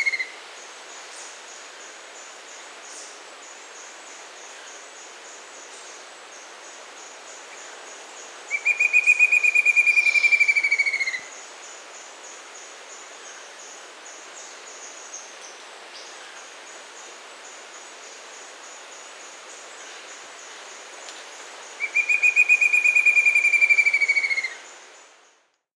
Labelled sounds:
Spot-crowned Antvireo (Dysithamnus puncticeps)
- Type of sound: song